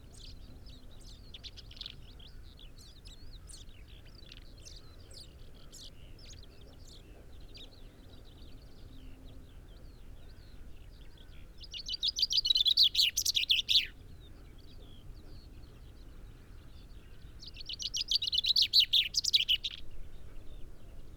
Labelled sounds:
Common Chaffinch (Fringilla coelebs)